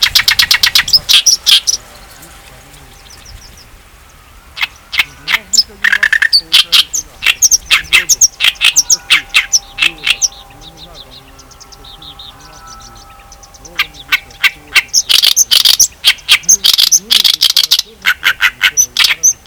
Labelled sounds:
Oriental Reed Warbler (Acrocephalus orientalis)
- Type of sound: song